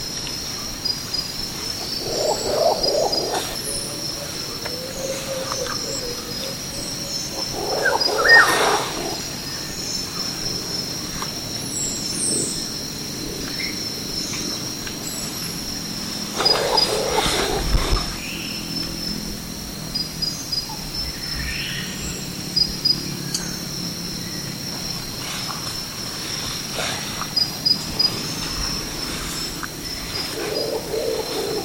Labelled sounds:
Oberholser's Fruit Dove (Ptilinopus gularis)
- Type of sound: call
- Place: Tambun, West Dumoga, North Sulawesi, Indonesia
- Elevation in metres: 160
- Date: 2014-09-15 09:30